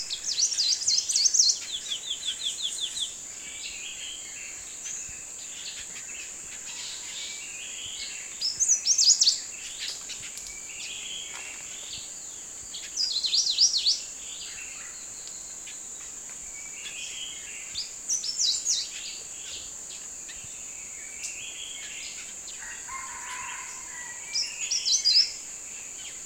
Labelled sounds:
Claudia's Leaf Warbler (Phylloscopus claudiae)
- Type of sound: song
- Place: Kaeng Krachan National Park, KM 7-12, Phetchaburi, Thailand
- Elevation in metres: 340
- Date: 2014-03-15 07:30
- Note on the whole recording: One in small trees next to road, below Ban Krang at km 9 marker